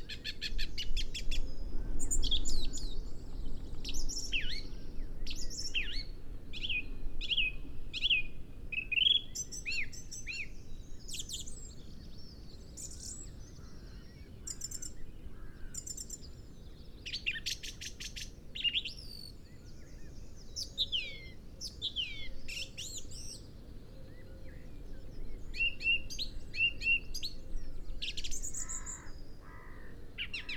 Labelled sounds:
Song Thrush (Turdus philomelos)
- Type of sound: song